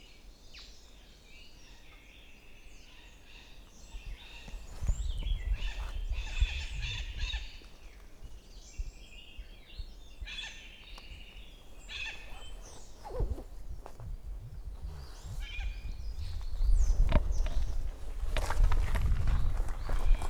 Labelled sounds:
Golden-plumed Parakeet (Leptosittaca branickii)
- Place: Villamaría, Caldas, Colombia
- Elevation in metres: 2400
- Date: 2021-01-15 06:00